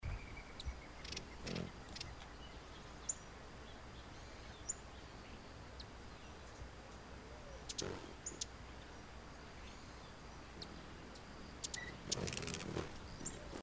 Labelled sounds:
Broad-billed Hummingbird (Cynanthus latirostris)
- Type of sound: call
- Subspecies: magicus
- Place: Portal, Arizona, United States
- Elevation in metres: 1400
- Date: 2013-04-22 16:43
- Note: female calls in the first 2 seconds, male after 8 seconds, then rough interaction call of the two around 0:12